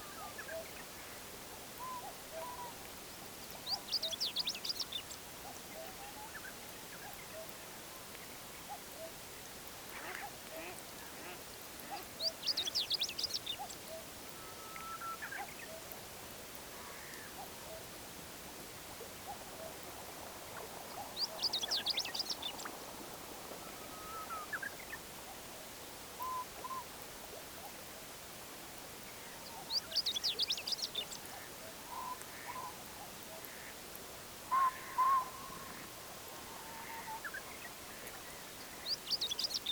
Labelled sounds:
Chestnut-eared Bunting (Emberiza fucata)
- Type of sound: song